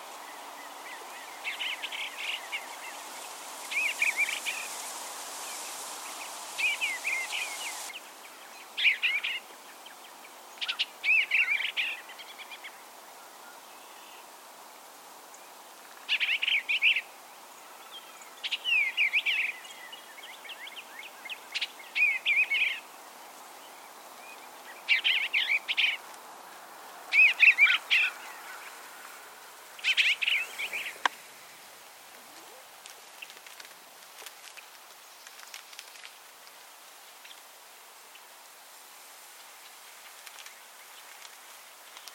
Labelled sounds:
Eastern Bluebird (Sialia sialis)
- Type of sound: song